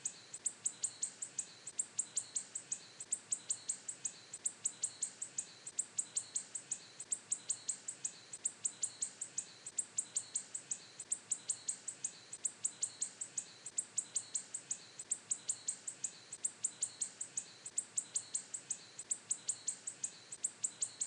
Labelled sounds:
Wood Warbler (Phylloscopus sibilatrix)
- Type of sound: song